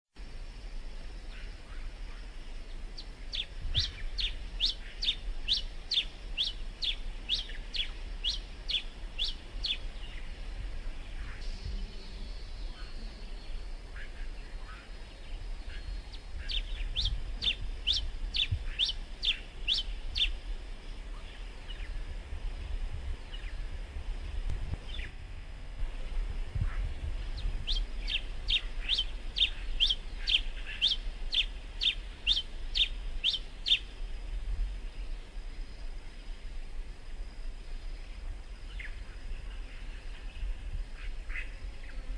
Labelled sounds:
Red Pileated Finch (Coryphospingus cucullatus)
- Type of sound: song
- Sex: male
- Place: Reserva Esmeralda, Guaraní, Misiónes, Argentina
- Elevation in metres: 400
- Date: 2004-11-26 07:30
- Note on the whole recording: Songs of a perched male, 4-5 m high in secondary forest. Reserva Esmeralda included areas of secondary forest and abandoned plantations